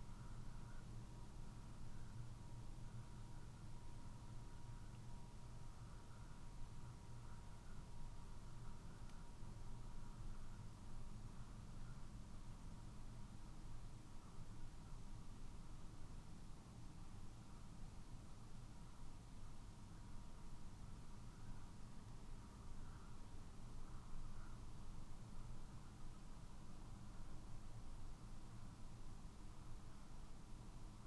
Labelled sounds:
Tawny Owl (Strix aluco)
- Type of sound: call